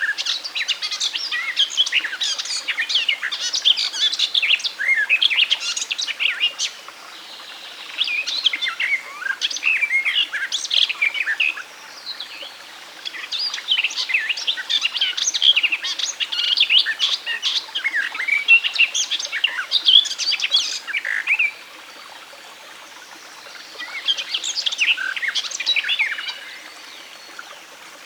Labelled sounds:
Garden Warbler (Sylvia borin)
- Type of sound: song